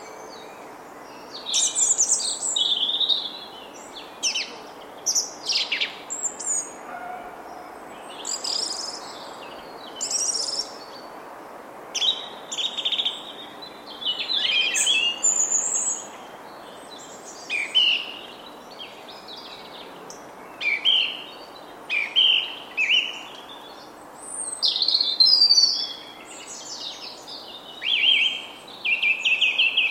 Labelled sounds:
Song Thrush (Turdus philomelos)
- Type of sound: song